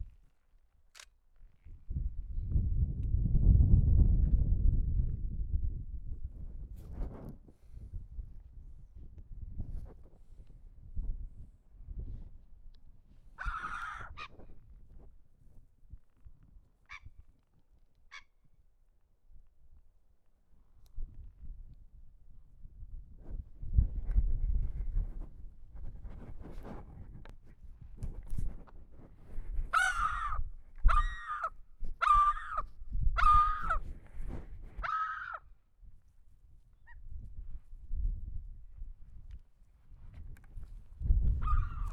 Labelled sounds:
Brown Skua (Stercorarius antarcticus)